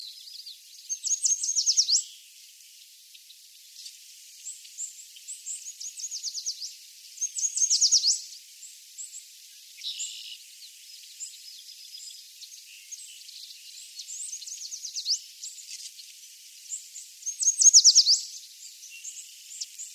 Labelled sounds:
American Yellow Warbler (Setophaga aestiva)
- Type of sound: song
- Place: Norfolk County, Ontario, Canada
- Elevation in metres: 170